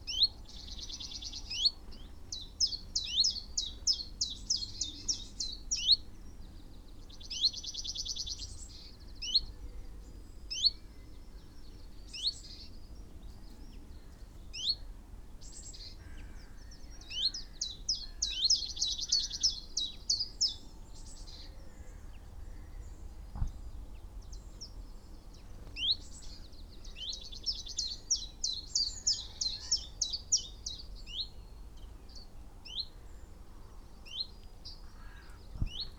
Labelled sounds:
Common Chiffchaff (Phylloscopus collybita)